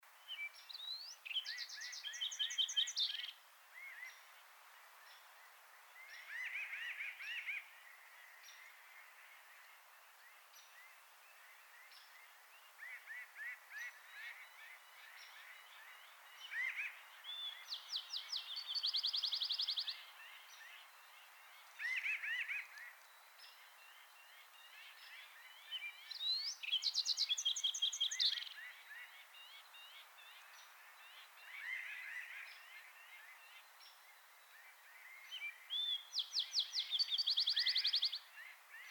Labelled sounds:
Thick-billed Fox Sparrow (Passerella megarhyncha)
- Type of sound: song
- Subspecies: stephensi
- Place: La Corona Arriba, Sierra San Pedro Martir, Baja California, Mexico
- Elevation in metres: 2400
- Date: 2008-06-16 08:40